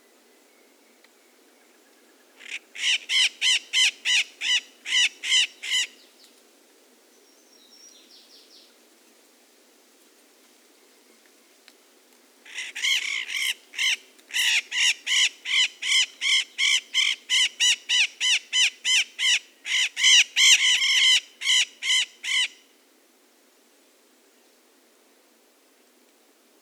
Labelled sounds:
Blue-winged Macaw (Primolius maracana)